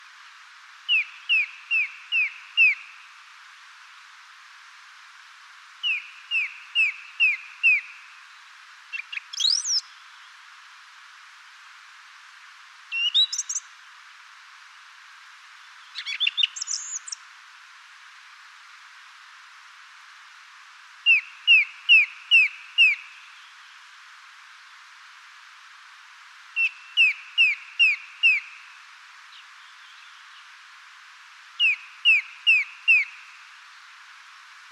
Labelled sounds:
Song Thrush (Turdus philomelos)
- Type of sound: song
- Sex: male
- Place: Bardu, Troms, Norway
- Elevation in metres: 70
- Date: 2010-05-22 20:30